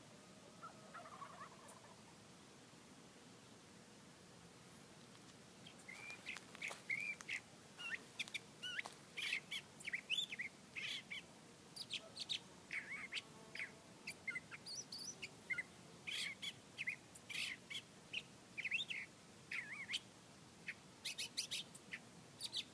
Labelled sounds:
California Thrasher (Toxostoma redivivum)
- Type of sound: song